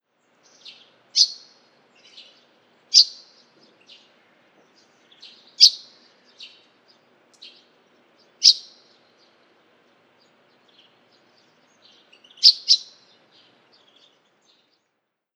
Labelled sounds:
Eurasian Tree Sparrow (Passer montanus)
- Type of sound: call
- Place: Umeå stad, Västerbottens län, Sweden
- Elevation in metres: 10
- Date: 2021-10-29 11:00